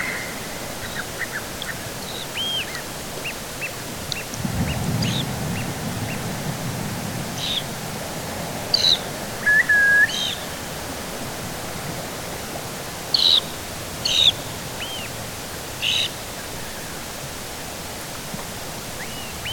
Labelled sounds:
Dunlin (Calidris alpina)
- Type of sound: nocturnal flight call
- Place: Ireland (near Ballyvoge), Cork, County Cork, Ireland
- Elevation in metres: 50
- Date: 2021-08-01 02:30